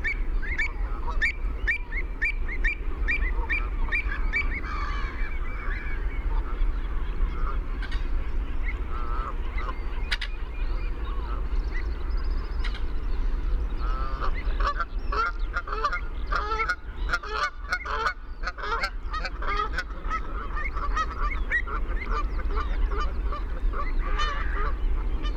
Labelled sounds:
Canada Goose (Branta canadensis)
- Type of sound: call